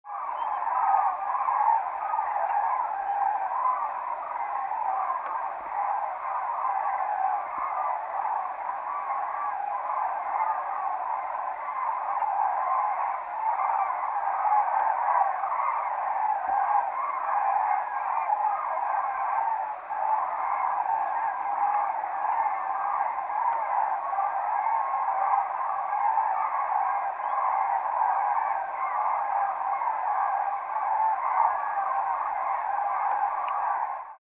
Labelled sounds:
Red-throated Pipit (Anthus cervinus)
- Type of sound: call, flight call
- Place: Gmina Goniądz (near Krzecze), moniecki, podlaskie, Poland
- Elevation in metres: 110
- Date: 2016-09-22 18:30
- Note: Super thanx to Jarosław Matusiak for cleansing and strengthening